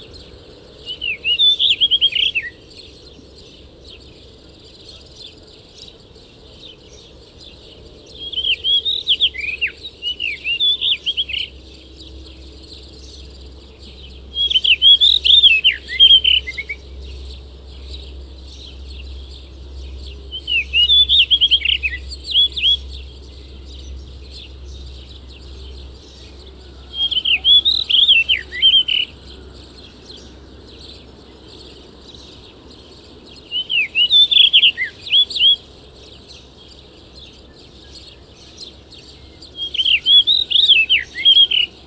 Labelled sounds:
Blue Rock Thrush (Monticola solitarius)
- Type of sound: song